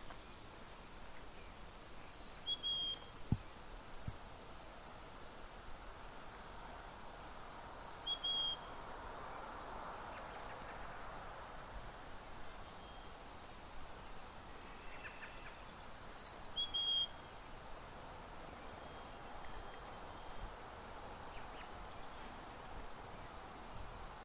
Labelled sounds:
Mountain Chickadee (Poecile gambeli)
- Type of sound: song